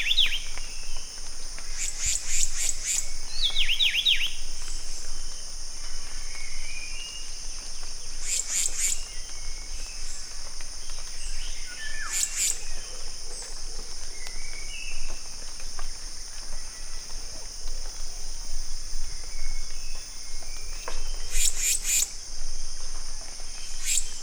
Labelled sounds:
Pale-blue Monarch (Hypothymis puella)